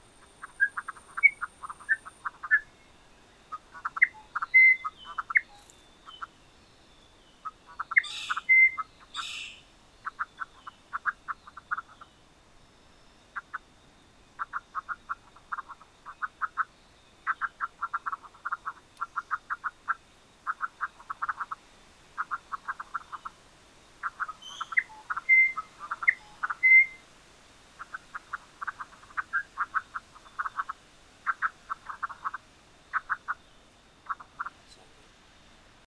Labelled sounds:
Song Wren (Cyphorhinus phaeocephalus)